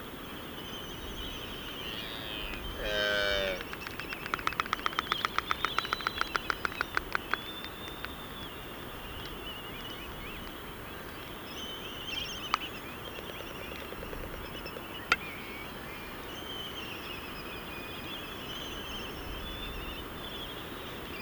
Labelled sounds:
Black-footed Albatross (Phoebastria nigripes)